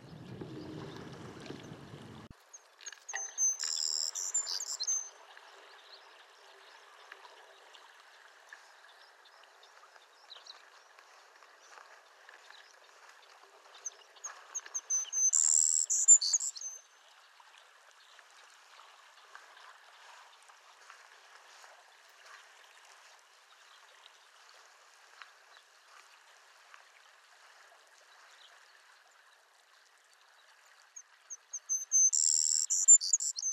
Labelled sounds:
Savannah Sparrow (Passerculus sandwichensis)